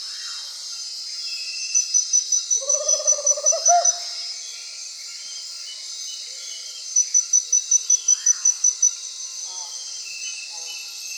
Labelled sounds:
Tropical Screech Owl (Megascops choliba)
- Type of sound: song
- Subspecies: cruciger
- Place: Sani Lodge, Sucumbíos, Ecuador
- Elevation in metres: 240
- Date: 2019-06-08 20:00